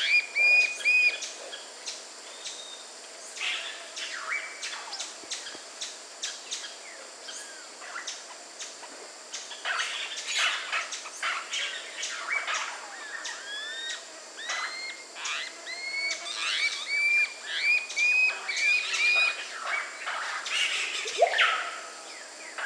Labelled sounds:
Purplish Jacamar (Galbula chalcothorax)
- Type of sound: song